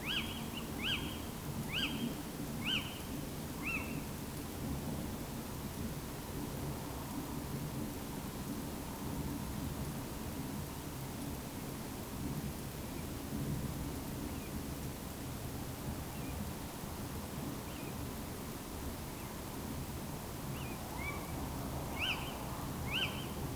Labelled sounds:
Little Owl (Athene noctua)